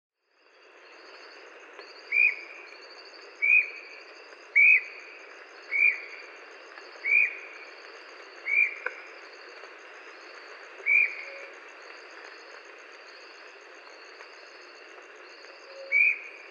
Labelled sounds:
White-fronted Manakin (Lepidothrix serena)
- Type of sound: song
- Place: Brownsberg, Brokopondo, Suriname
- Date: 2014-03-18 07:00